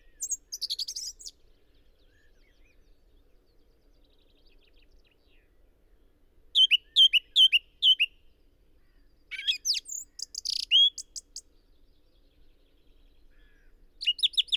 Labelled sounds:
Song Thrush (Turdus philomelos)
- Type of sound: song